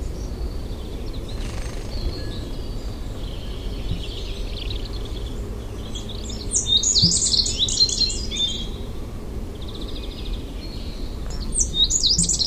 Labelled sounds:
Rock Bunting (Emberiza cia)
- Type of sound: song